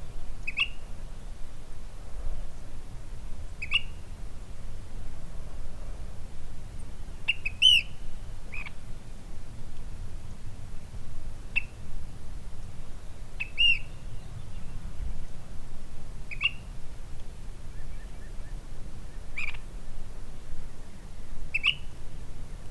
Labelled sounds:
Ash-throated Flycatcher (Myiarchus cinerascens)
- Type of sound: song